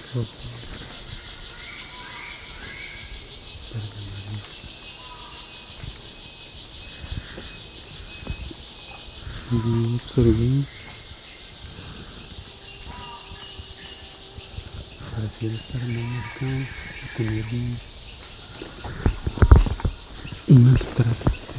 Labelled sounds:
Long-billed Hermit (Phaethornis longirostris)
- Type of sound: song